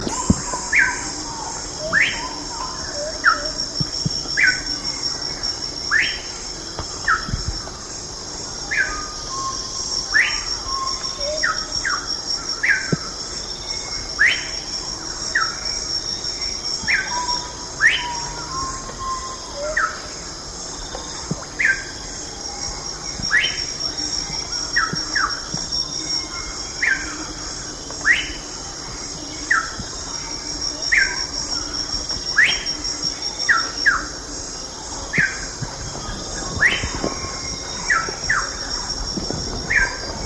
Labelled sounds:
Northern Variable Pitohui (Pitohui kirhocephalus)
- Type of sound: song
- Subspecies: meyeri
- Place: Waropen Atas, Papua, Indonesia
- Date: 2007-04-30 05:30